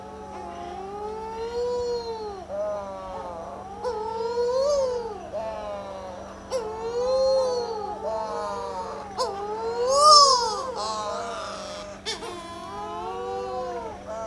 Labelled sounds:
Wedge-tailed Shearwater (Ardenna pacifica)
- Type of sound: song
- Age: adult
- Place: Coral Sea, Gladstone Regional, Queensland, Australia
- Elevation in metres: 10
- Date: 2023-11-09 21:30